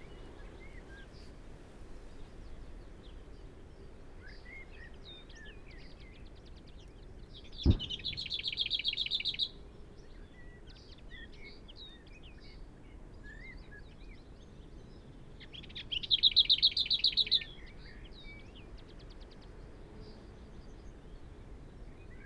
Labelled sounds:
Lesser Whitethroat (Curruca curruca)
- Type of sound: song